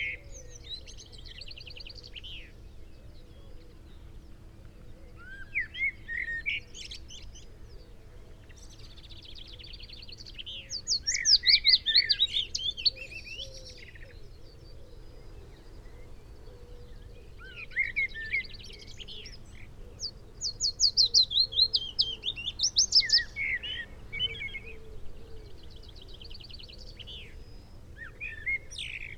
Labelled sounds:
Willow Warbler (Phylloscopus trochilus)
- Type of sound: song